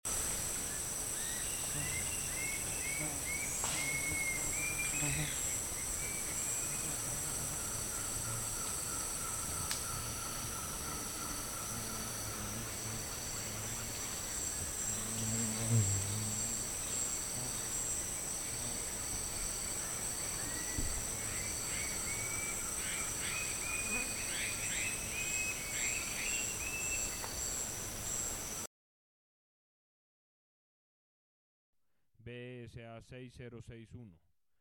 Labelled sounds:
Bronzy Jacamar (Galbula leucogastra)
- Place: PNN Chiribiquete, cunaré- Amú, Colombia
- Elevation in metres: 350
- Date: 2001-01-02